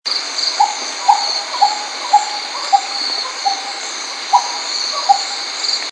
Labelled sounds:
Dulit Frogmouth (Batrachostomus harterti)
- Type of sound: call
- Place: Bakalalan, Sarawak, Borneo, Malaysia
- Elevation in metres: 1100
- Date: 2015-07-01 05:30